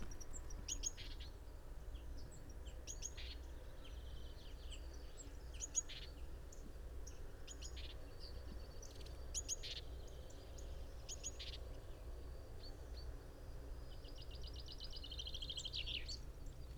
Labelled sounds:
Great Tit (Parus major)
- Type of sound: call
- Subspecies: newtoni
- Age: adult
- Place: Ryedale District (near Helperthorpe), North Yorkshire, England, United Kingdom
- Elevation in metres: 80
- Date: 2021-03-04 08:26